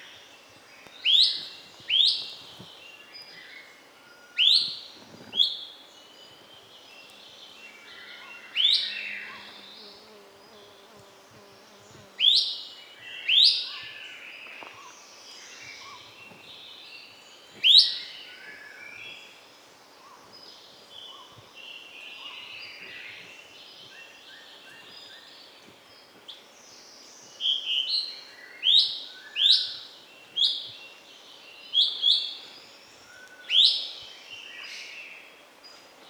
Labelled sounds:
Lesser Racket-tailed Drongo (Dicrurus remifer)
- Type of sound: call
- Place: Doi Inthanon National Park, Chiang Mai, Thailand
- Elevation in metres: 1600
- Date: 2024-02-28 06:00